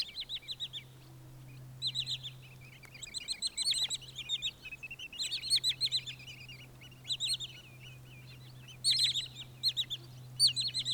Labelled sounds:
Wood Sandpiper (Tringa glareola)